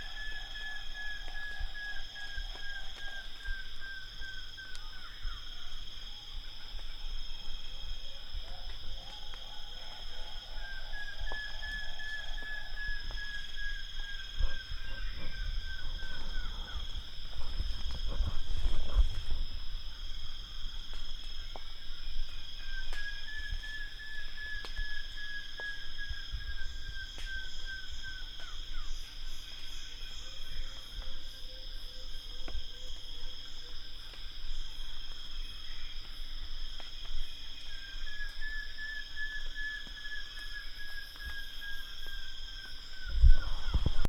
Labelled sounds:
Chocolate-backed Kingfisher (Halcyon badia)
- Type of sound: song